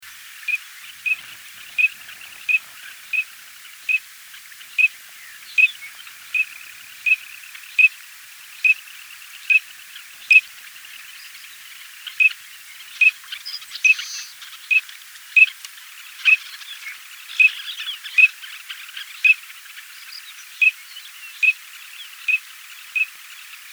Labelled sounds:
Green-winged Teal (Anas carolinensis)
- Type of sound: call
- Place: Safety Sound, Nome Census Area, Alaska, United States
- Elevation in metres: 0
- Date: 2015-06-02 14:07